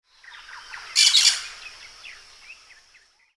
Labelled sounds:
Blaze-winged Parakeet (Pyrrhura devillei)
- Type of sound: chamado
- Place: Pousada Pequi - Trilha Beira-Rio, Brazil
- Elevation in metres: 135
- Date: 2019-06-28 08:25
- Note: 3 indivíduos visualizados